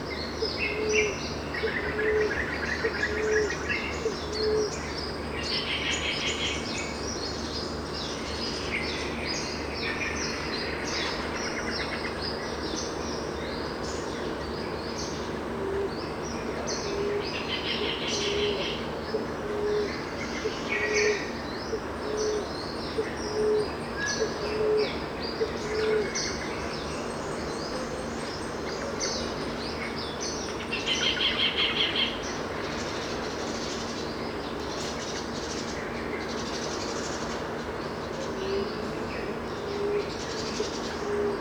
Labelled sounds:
Common Emerald Dove (Chalcophaps indica)
- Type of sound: song